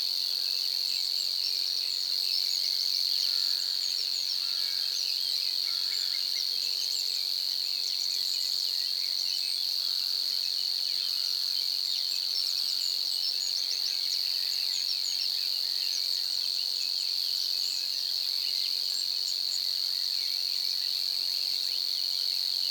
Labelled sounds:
Savi's Warbler (Locustella luscinioides)